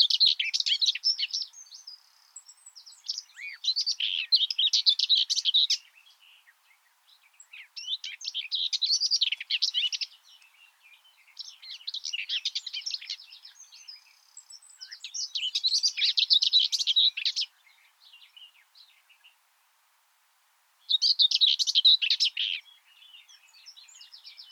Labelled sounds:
Common Whitethroat (Curruca communis)
- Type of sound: song